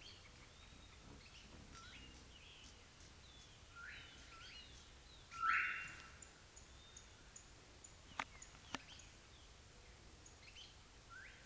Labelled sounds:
Pale-browed Tinamou (Crypturellus transfasciatus)
- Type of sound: call